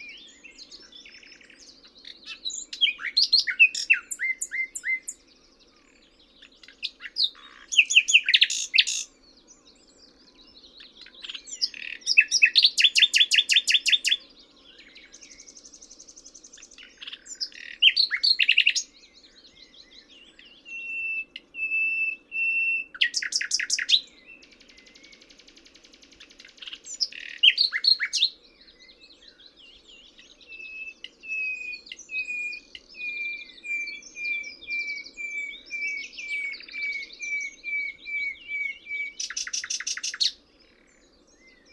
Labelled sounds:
Common Nightingale (Luscinia megarhynchos)
- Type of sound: song